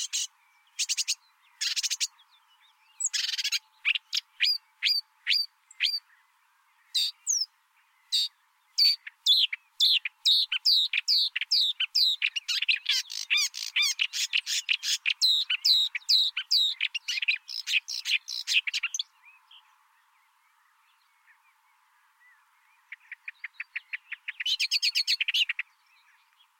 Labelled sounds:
Marsh Warbler (Acrocephalus palustris)
- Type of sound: song